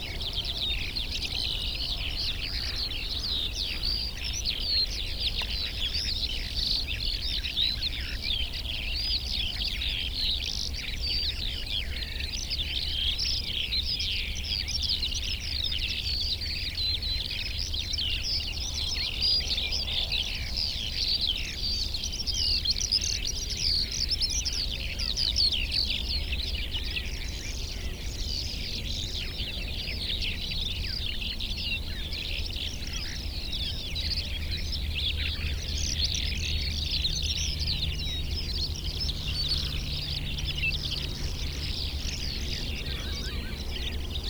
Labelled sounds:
Calandra Lark (Melanocorypha calandra)
- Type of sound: song